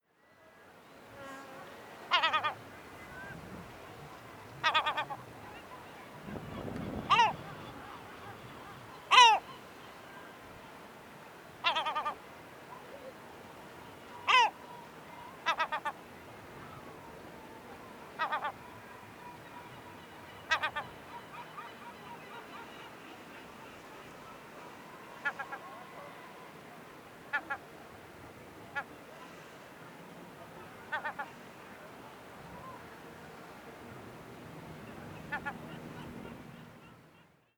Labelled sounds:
Yellow-legged Gull (Larus michahellis)
- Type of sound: alarm call
- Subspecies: michahellis
- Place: Marseille, Bouches-du-Rhône, Provence-Alpes-Côte d'Azur, France
- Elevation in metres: 20
- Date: 2015-04-25 15:30
- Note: A bird alarming because of its chicks going out from behind a wall . High-pass filter (250Hz, 6dB)